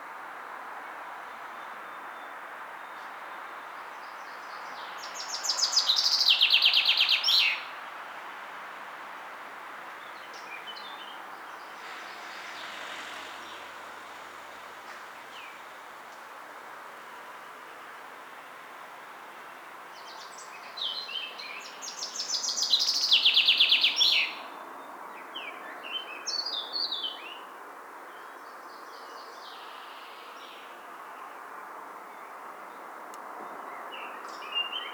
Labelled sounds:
Common Chaffinch (Fringilla coelebs)
- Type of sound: song